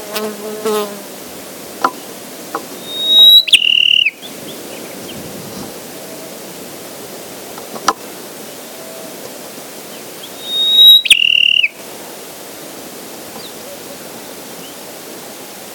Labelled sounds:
African Rock Pipit (Anthus crenatus)
- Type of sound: song